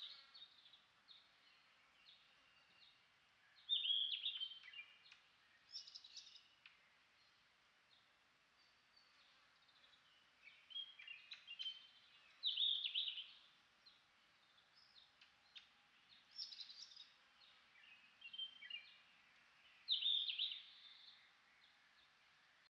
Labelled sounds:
Yellow-rumped Flycatcher (Ficedula zanthopygia)
- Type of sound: song